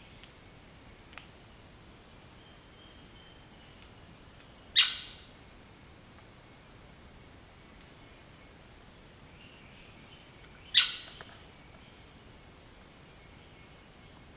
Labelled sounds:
Tooth-billed Bowerbird (Scenopoeetes dentirostris)
- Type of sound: song